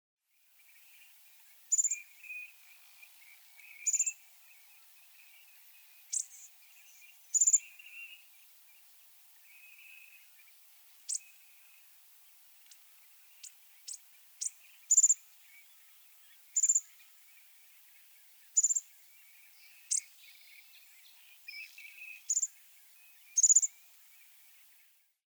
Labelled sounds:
American Bushtit (Psaltriparus minimus)
- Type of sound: call
- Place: Otay Lakes, San Diego Co., California, United States
- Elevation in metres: 140
- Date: 2012-02-22 08:45